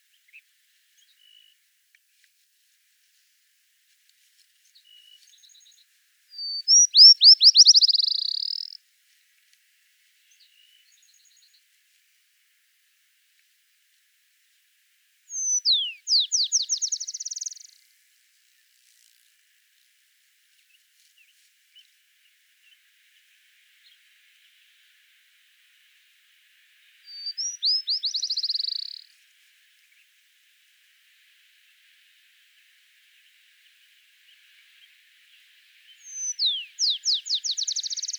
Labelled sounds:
Black-chinned Sparrow (Spizella atrogularis)
- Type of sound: song